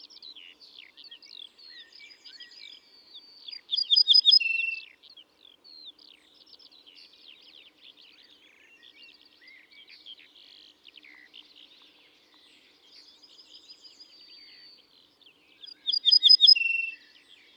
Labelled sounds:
Ortolan Bunting (Emberiza hortulana)
- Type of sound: song